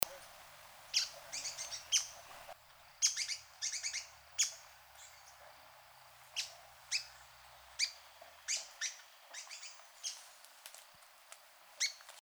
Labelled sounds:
White-throated Spadebill (Platyrinchus mystaceus)
- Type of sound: call
- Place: Estação Ecológica de Bananal, Bananal, São Paulo, Brazil
- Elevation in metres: 1400
- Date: 2017-01-01 09:20